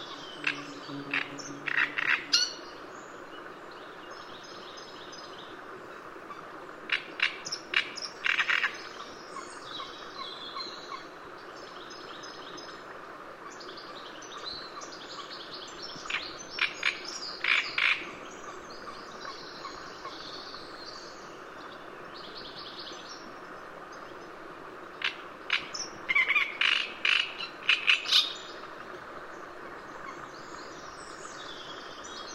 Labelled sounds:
Great Reed Warbler (Acrocephalus arundinaceus)
- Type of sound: song